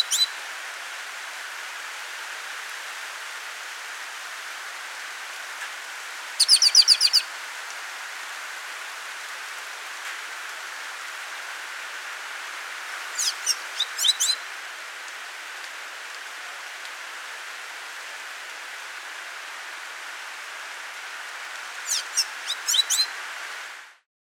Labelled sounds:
Carib Grackle (Quiscalus lugubris)
- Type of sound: song